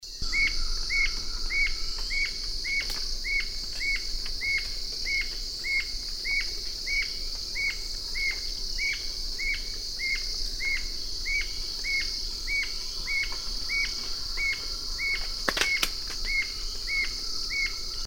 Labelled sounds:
Rusty-breasted Nunlet (Nonnula rubecula)
- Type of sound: call
- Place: TI Coatá-Laranjal, south of Borba, AM, Brazil
- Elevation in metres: 30
- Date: 2004-08-13 07:50